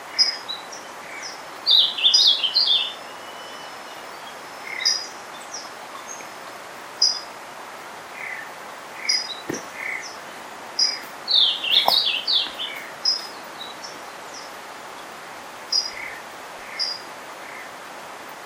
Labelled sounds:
Blackish-blue Seedeater (Amaurospiza moesta)
- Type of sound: song
- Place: Santa Rita do Novo Destino, Goiás, Chácara Jayrson, Brazil
- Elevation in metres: 500
- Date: 2022-05-01 7:39